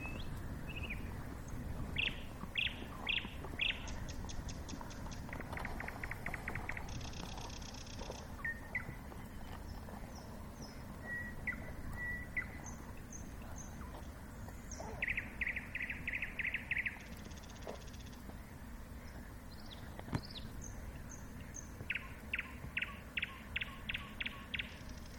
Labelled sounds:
Thrush Nightingale (Luscinia luscinia)
- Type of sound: song
- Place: Uckermark (near Schwedt), gryfiński, Brandenburg, Germany
- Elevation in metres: 0
- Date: 2022-05-18 00:15
- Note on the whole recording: Tascam DR-05X – Recording - not modified